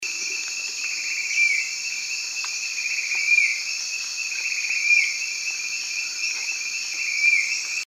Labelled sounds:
Spot-winged Antshrike (Pygiptila stellaris)
- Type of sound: song
- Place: Reserva Extrativista Alto Juruá. Foz do Tejo, Brazil
- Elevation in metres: 220
- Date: 1999-09-26 07:10